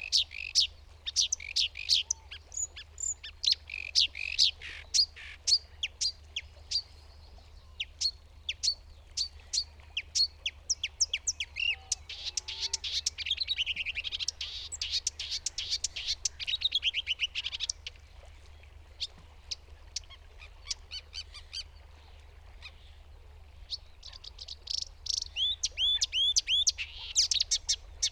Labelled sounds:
Marsh Warbler (Acrocephalus palustris)
- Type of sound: song